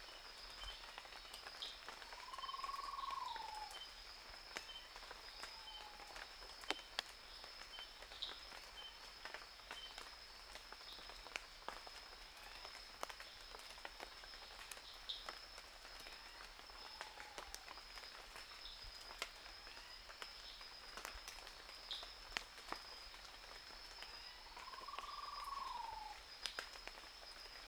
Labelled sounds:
Choco Screech Owl (Megascops centralis)
- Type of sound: song